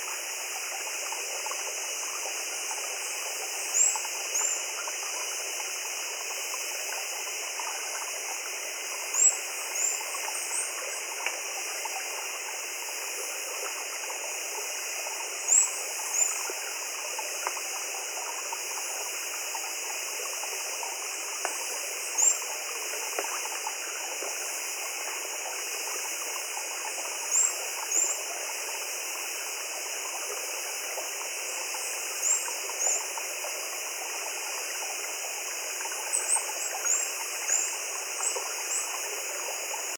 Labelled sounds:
Bar-breasted Piculet (Picumnus aurifrons)
- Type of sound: call